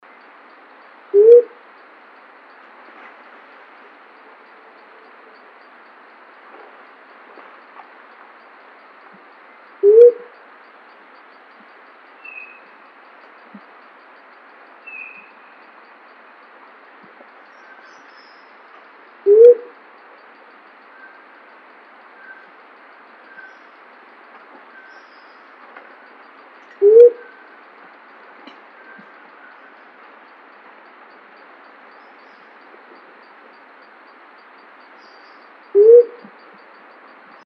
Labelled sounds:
Scaly Ground Roller (Geobiastes squamiger)
- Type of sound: song
- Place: Masoala National Park, Madagascar
- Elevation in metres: 20
- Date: 2012-10-28